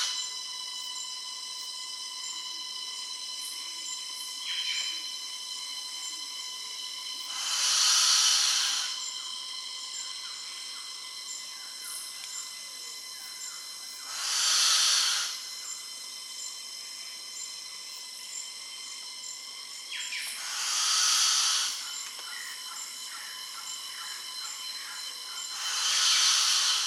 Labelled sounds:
Tan-capped Catbird (Ailuroedus geislerorum)
- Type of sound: song